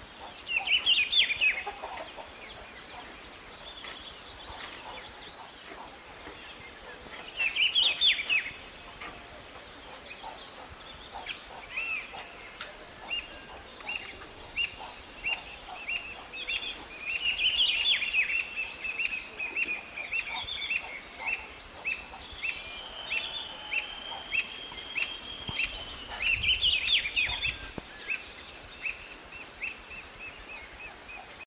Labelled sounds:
Rufous-browed Peppershrike (Cyclarhis gujanensis)
- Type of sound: song